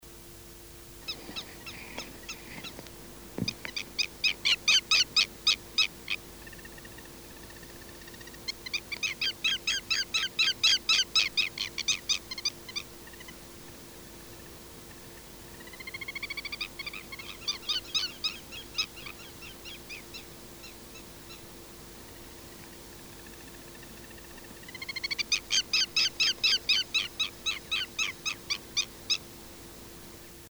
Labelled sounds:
Andean Lapwing (Vanellus resplendens)
- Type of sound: call, calls in flight and on ground
- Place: Peru Junín: Lago Junin, Peru
- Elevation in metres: 4080
- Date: 1983-11-22